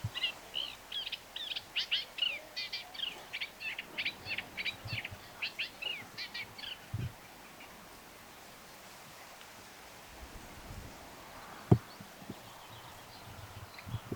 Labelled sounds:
Eurasian Reed Warbler (Acrocephalus scirpaceus)
- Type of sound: song